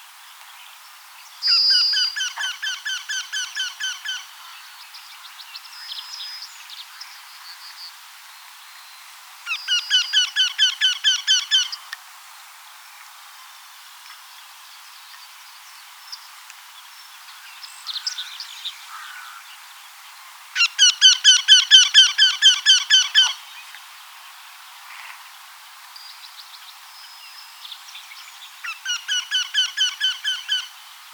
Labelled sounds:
Eurasian Wryneck (Jynx torquilla)
- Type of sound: song